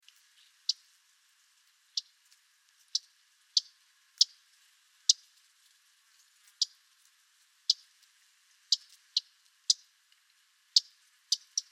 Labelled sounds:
MacGillivray's Warbler (Geothlypis tolmiei)
- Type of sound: call
- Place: San Bernardino National Wildlife Refuge, Cochise County, Arizona, United States
- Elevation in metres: 1100
- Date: 2020-09-30 08:51